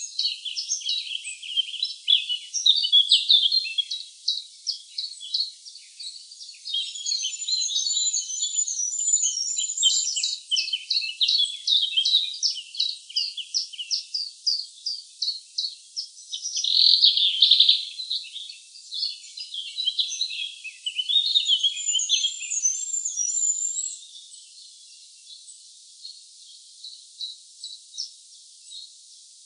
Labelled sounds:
Goldcrest (Regulus regulus)
- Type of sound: song